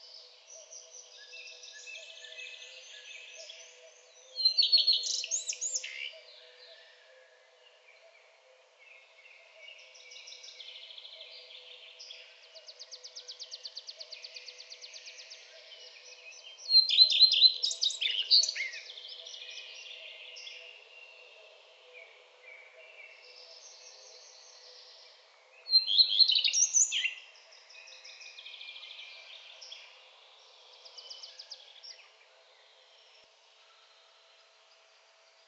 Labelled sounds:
Common Redstart (Phoenicurus phoenicurus)
- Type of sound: song